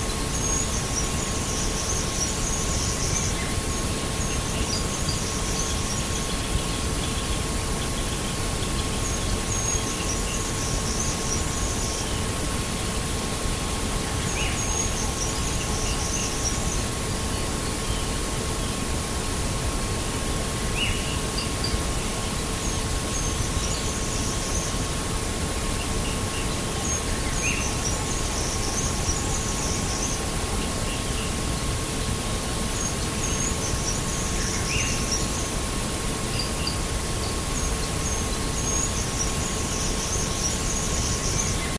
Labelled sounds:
Loveridge's Sunbird (Cinnyris loveridgei)
- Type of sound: song